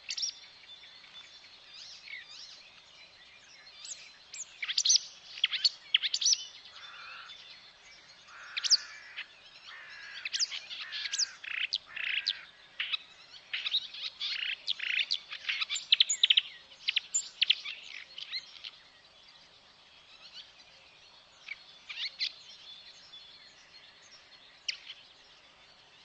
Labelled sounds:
Marsh Warbler (Acrocephalus palustris)
- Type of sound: song